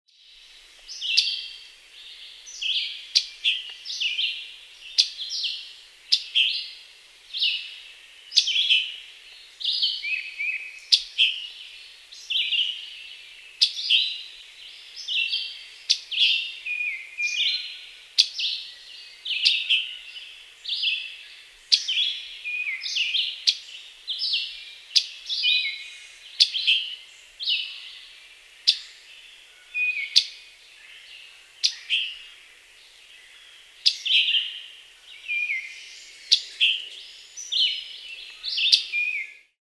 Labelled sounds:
Scarlet Tanager (Piranga olivacea)
- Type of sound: alarm call
- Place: Abington (near Huntingdon Valley), Montgomery, Pennsylvania, United States
- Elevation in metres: 30
- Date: 2013-05-18 08:00
- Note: female, chick and chick-burr calls